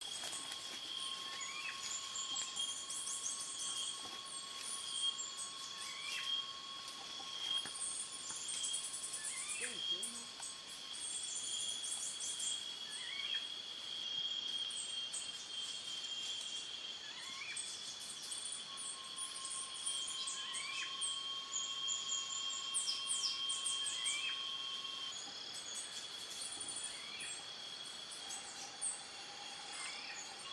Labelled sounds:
Spectacled Thrush (Turdus nudigenis)
- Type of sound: call
- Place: Tapete verde - Parauapebas, Pará, Brazil
- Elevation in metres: 170
- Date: 2023-09-08 9:26